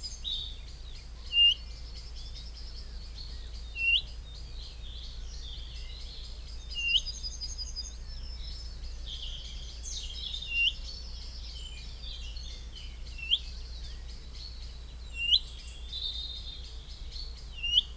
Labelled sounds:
Willow Warbler (Phylloscopus trochilus)